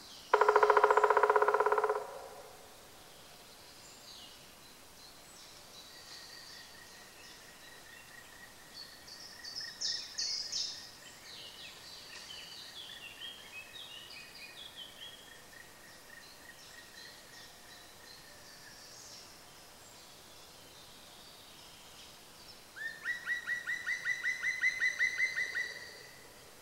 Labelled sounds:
Black Woodpecker (Dryocopus martius)